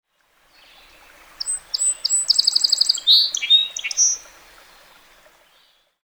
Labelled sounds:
Song Sparrow (Melospiza melodia)
- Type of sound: canto
- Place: Pisgah NF - Max Patch Mountain, United States
- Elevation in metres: 1400
- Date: 2019-04-23 12:30